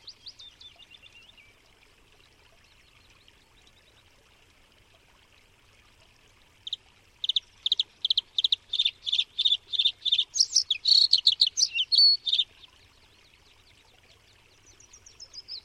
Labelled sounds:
Bluethroat (Luscinia svecica)
- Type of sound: song